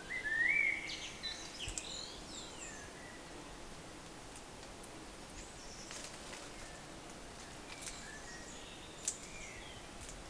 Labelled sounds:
Azores Bullfinch (Pyrrhula murina)
- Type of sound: call